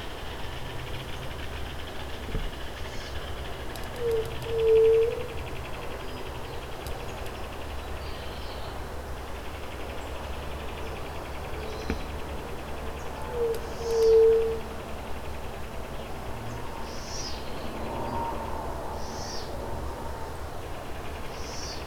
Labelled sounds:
White-tipped Dove (Leptotila verreauxi)
- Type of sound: song